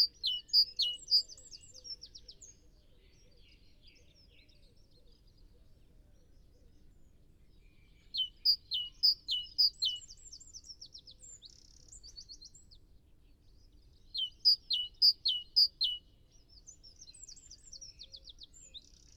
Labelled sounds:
Great Tit (Parus major)
- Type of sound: call